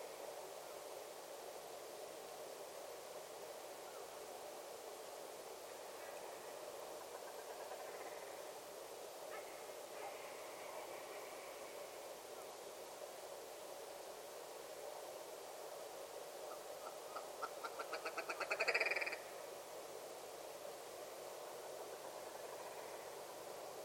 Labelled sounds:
Willow Ptarmigan (Lagopus lagopus)